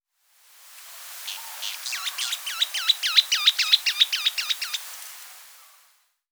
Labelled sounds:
Dusky-tailed Canastero (Pseudasthenes humicola)
- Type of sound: call, song
- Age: adult
- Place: Cerro La Campana - Santa Cecilia, Chile
- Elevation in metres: 360
- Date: 2024-01-21 19:30
- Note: ZOOM0001_Tr1 - Canastero Chileno 2.wav